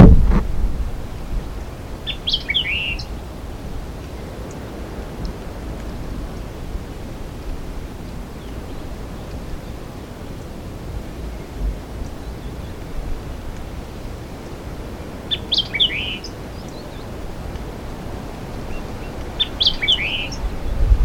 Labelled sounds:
White-eyed Vireo (Vireo griseus)
- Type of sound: song